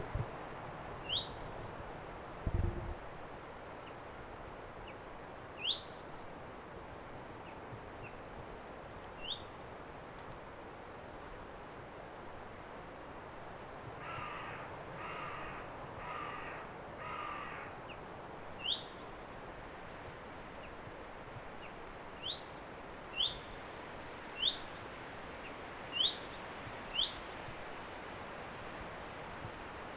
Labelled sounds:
Common Chaffinch (Fringilla coelebs)
- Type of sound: call
- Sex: male
- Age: adult
- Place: Kinloch, Isle of Rum Scotland, United Kingdom
- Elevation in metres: 10
- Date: 2021-04-04 08:58
- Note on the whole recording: Huit call